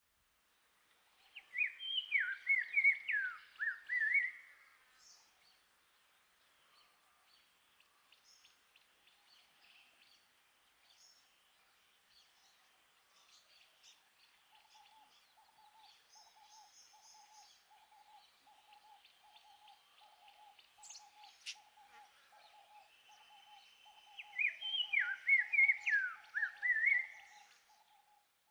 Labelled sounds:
Black-crowned Tchagra (Tchagra senegalus)
- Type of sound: song
- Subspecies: senegalus
- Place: Lac Rose, Rufisque, Senegal
- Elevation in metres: 2
- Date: 2015-08-09 12:30